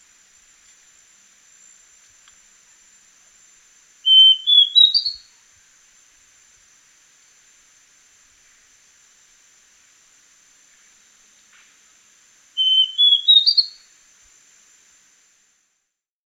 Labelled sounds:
Northern Chestnut-tailed Antbird (Sciaphylax castanea)
- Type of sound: song